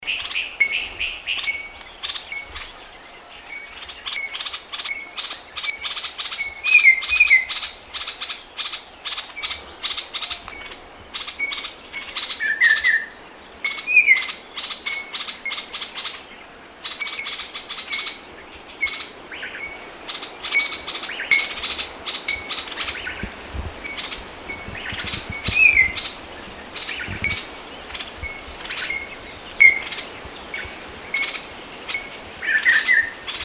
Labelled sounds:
Western Greenbul (Arizelocichla tephrolaema)
- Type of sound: call
- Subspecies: bamendae
- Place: Mount Oku, Bamenda Highlands, Cameroon
- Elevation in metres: 2300
- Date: 2012-04-05